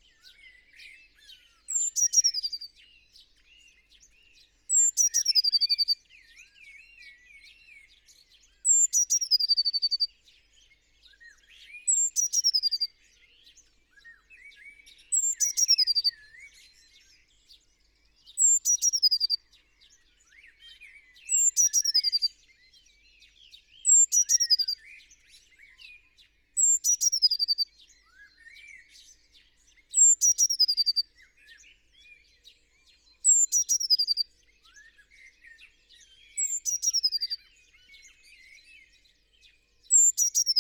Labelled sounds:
Eurasian Blue Tit (Cyanistes caeruleus)